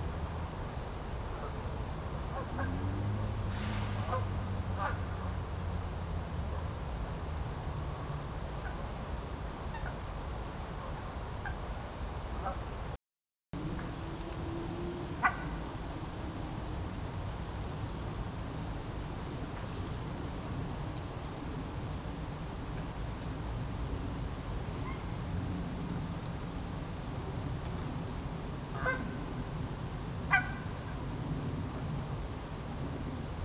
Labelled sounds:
Canada Goose (Branta canadensis)